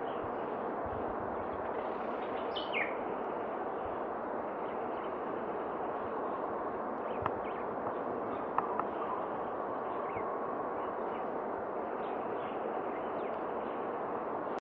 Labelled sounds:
Blue-headed Quail-Dove (Starnoenas cyanocephala)
- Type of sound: song